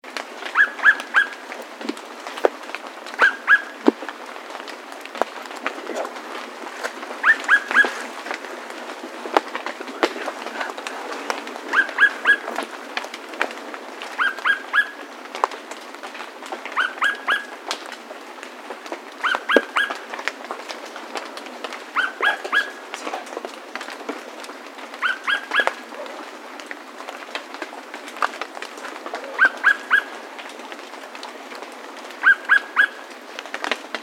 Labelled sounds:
Blackish Tapaculo (Scytalopus latrans)
- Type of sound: call
- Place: Gonzalo Diaz de Pineda (El Bombon), El Chaco, Provincia de Napo, Ecuador
- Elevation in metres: 1900
- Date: 2014-07-11 07:30